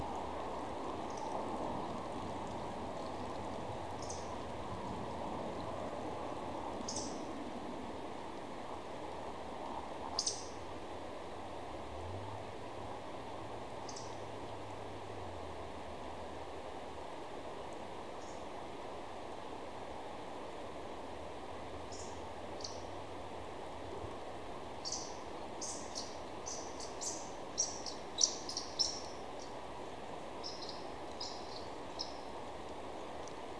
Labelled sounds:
Eurasian Woodcock (Scolopax rusticola)
- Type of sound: call, song
- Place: Bieszczady Mts., Gmina Cisna, leski, Podkarpackie Voivodeship, Poland
- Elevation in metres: 650
- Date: 2020-05-07 21:15
- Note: automatic record - SM4, typical at the beginning, 0:21 - 2 birds and antagonistic interaction; rain